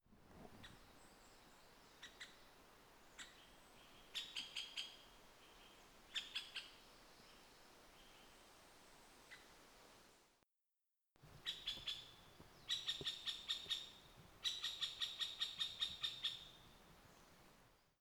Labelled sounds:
Middle Spotted Woodpecker (Dendrocoptes medius)
- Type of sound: alarm call
- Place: Plav Municipality, Montenegro
- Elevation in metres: 1600
- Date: 2018-10-06 10:00